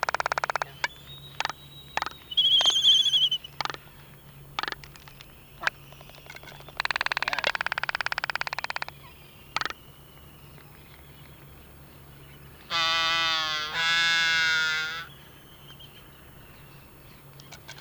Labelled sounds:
Laysan Albatross (Phoebastria immutabilis)
- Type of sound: call, song
- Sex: female, male
- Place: Sand Island, Midway Atoll, United States
- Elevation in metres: 10
- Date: 1997-12-22 05:35
- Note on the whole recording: Three laysans dancing ... parabolic ... unfiltered ... overmodulated in parts